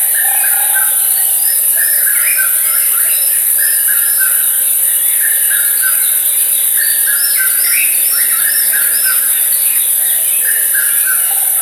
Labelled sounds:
Red-chested Cuckoo (Cuculus solitarius)
- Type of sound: song